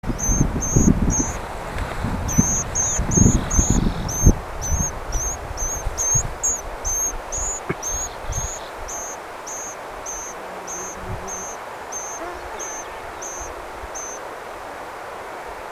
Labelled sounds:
Siberian Nuthatch (Sitta arctica)
- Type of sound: begging call
- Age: nestling
- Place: Momskiy Natsional'nyy Ulus, Sakha Republic, Russian Federation
- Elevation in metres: 480
- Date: 2021-06-14 15:00
- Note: From the hollow